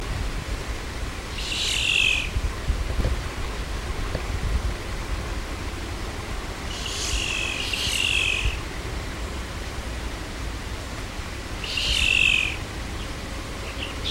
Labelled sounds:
Hooded Cuckooshrike (Coracina longicauda)
- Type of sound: song
- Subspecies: grisea
- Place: Tembagapura, Freeport, Papua, Indonesia
- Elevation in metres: 2400
- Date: 1997-01-29 09:14